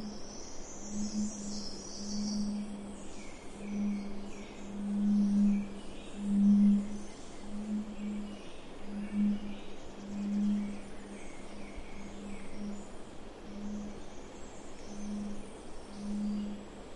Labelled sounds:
Red-ruffed Fruitcrow (Pyroderus scutatus)
- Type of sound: song